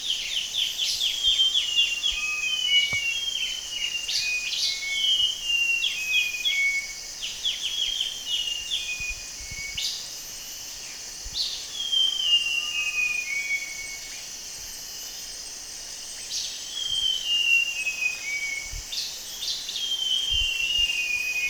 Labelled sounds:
Moustached Babbler (Malacopteron magnirostre)
- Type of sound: call, song
- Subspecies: magnirostre
- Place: Besitang, Langkat, North Sumatra, Indonesia
- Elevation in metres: 50
- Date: 2014-08-05 13:44